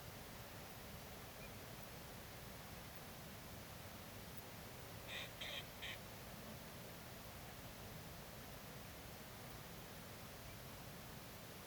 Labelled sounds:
Eurasian Teal (Anas crecca)
- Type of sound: nocturnal flight call
- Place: Marki, Wołomin County, Masovian Voivodeship, Poland
- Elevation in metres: 80
- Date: 2021-08-31 03:00